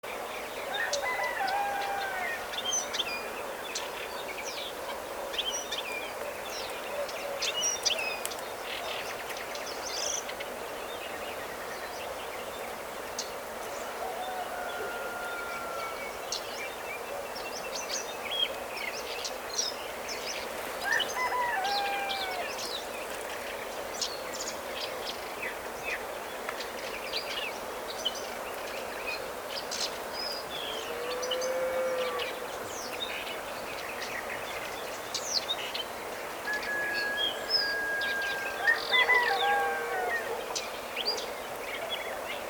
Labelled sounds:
Blyth's Reed Warbler (Acrocephalus dumetorum)
- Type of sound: call, imitation, song
- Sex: male
- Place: Temirlan, Ordabasy District, South Kazakhstan, Kazakhstan
- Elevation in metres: 280
- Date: 2014-05-15 04:30